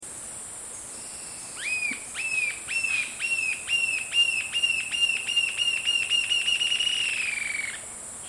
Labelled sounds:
Green-tailed Jacamar (Galbula galbula)
- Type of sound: song
- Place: Ilha Anavilhanas, west of Manaus, Brazil
- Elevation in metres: 6
- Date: 2005-09-26 10:30